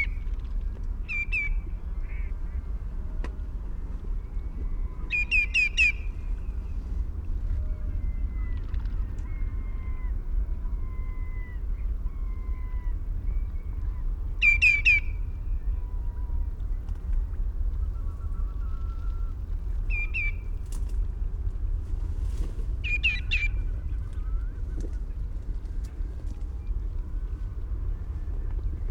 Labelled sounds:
Common Greenshank (Tringa nebularia)
- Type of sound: call